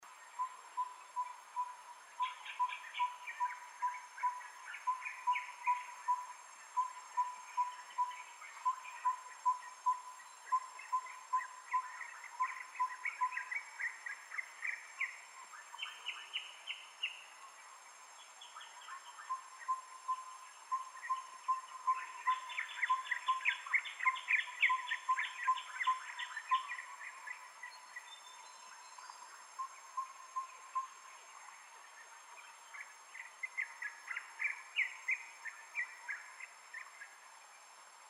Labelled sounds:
Yellow-rumped Tinkerbird (Pogoniulus bilineatus)
- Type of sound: song
- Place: Ruhija, Bwindi Impenetrable Forest, Kisoro, Western Region, Uganda
- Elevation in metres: 2400
- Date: 2015-02-27 17:05